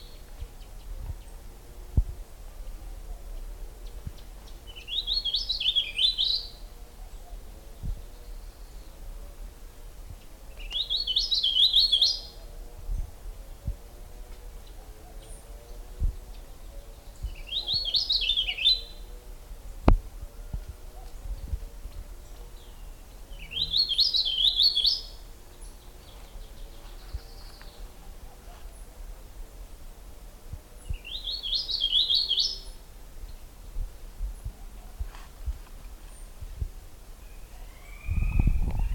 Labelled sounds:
Brown-capped Vireo (Vireo leucophrys)